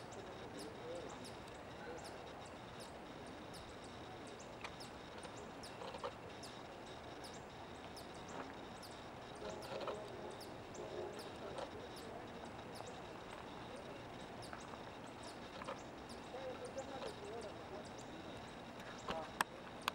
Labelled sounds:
Rivoli's Hummingbird (Eugenes fulgens)
- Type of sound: song